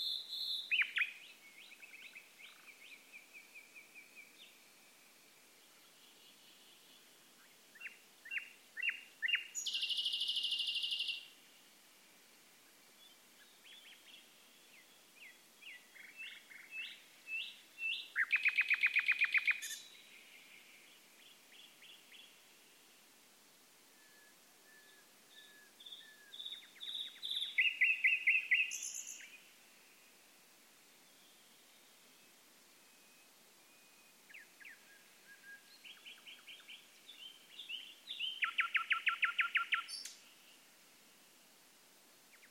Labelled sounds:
Common Nightingale (Luscinia megarhynchos)
- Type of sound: song